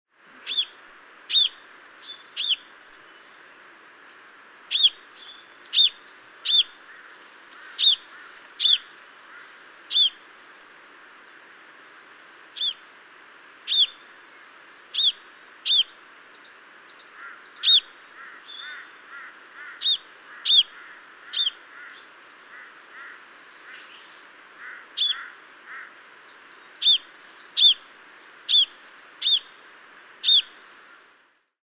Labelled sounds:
White-tailed Nuthatch (Sitta himalayensis)